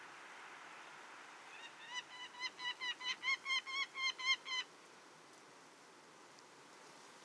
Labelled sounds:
Peregrine Falcon (Falco peregrinus)
- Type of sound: call
- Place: Allaikhovsky District, Sakha Republic, Russian Federation
- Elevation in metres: 10
- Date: 2017-07-08 14:00